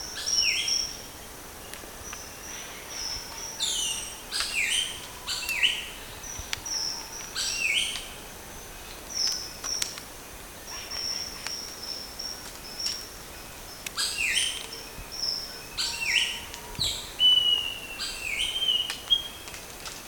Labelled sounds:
Guianan Red Cotinga (Phoenicircus carnifex)
- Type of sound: call, song
- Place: Potaro-Siparuni, Guyana
- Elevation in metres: 80
- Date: 2016-01-27 07:00